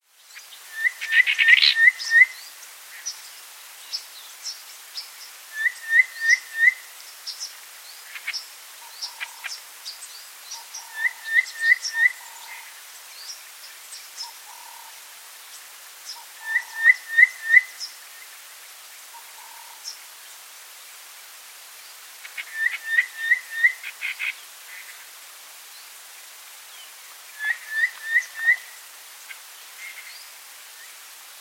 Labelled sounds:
Cape Batis (Batis capensis)
- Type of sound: call, song
- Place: Kowie River valley, Bathurst District, Eastern Cape, South Africa
- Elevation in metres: 110
- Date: 2021-05-22 09:16
- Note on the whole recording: Male calling with a whistling note, answered by the grating call of another unseen bird, presumably the female